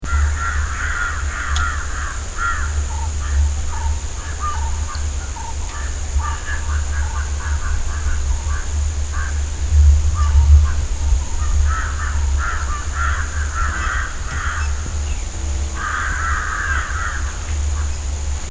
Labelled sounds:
Indian Jungle Crow (Corvus culminatus)
- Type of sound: call
- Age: adult
- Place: Kanha National Park, Balaghat, Madhya Pradesh, India
- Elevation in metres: 650
- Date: 2007-03-05 17:00
- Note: Late afternoon drive through forests of Kanha Tiger Reserve. Recorded with Sony Minidisc MZ-R700 recorder; fed via iMic to iMac G4 set for aiff format; normalized; later converted to mp3